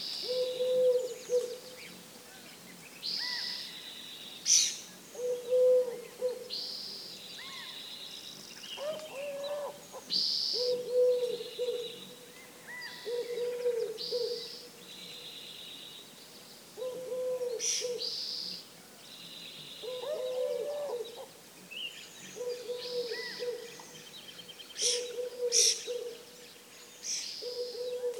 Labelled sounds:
Eurasian Collared Dove (Streptopelia decaocto)
- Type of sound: call